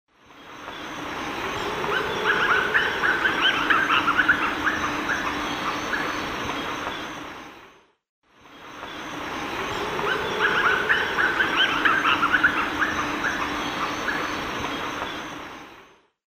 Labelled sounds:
Short-tailed Nighthawk (Lurocalis semitorquatus)
- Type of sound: call, calls (alarm?)
- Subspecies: semitorquatus
- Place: Loreto: 'Cushabatay Camp 1', ca. 83km WNW of Contanama, Peru
- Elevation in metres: 200